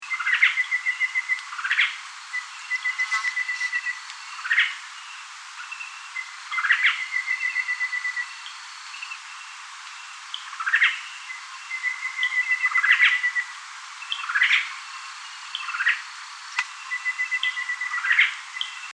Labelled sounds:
Collared Babbler (Gampsorhynchus torquatus)
- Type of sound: song
- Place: Tam Dao, Vietnam
- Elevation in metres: 900